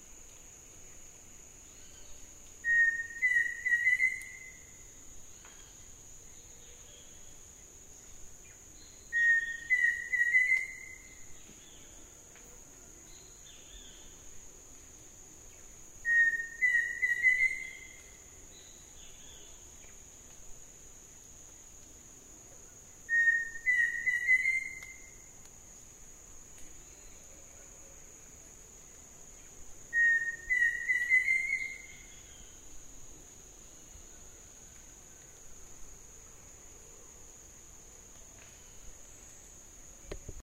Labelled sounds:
Pheasant Cuckoo (Dromococcyx phasianellus)
- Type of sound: song